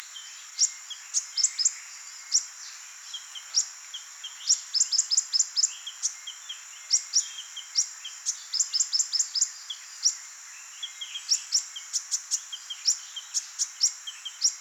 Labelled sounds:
Van Hasselt's Sunbird (Leptocoma brasiliana)
- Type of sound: song
- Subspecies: brasiliana
- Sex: male
- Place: Sarawak; Sri Aman Division, Batang Ai National Park, Lubang Baya field station, Malaysia
- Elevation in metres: 150
- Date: 2017-09-24 09:00
- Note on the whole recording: male singing at one of its regular morning display perches in secondary forest edge Field Number: SWK2017 JRS 09